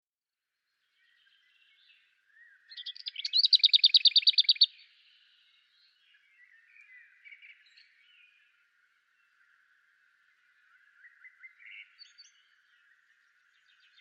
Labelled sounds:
Lesser Whitethroat (Curruca curruca)